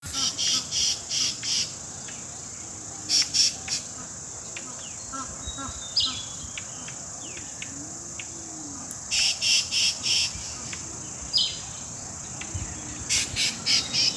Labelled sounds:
Brown Honeyeater (Lichmera indistincta)
- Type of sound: call
- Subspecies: indistincta
- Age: adult
- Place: Nightcliff, Darwin Municipality, Northern Territory, Australia
- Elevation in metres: 10
- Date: 2022-10-31 06:04
- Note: buzzy squeaks